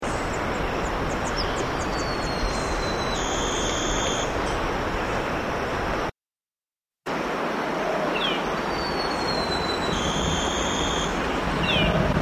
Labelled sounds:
Sharpbill (Oxyruncus cristatus)
- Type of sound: Song
- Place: Serranía Sadiri, Madidi NP, La Paz, Bolivia
- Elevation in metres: 500
- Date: 1999-11-27 13:10
- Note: After playback. Bird remained in the canopy, and sang every one/two minutes. At 870 m